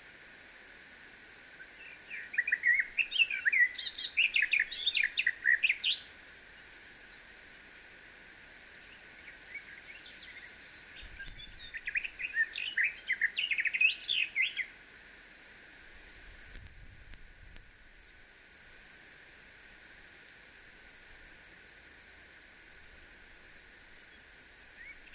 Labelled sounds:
Garden Warbler (Sylvia borin)
- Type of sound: song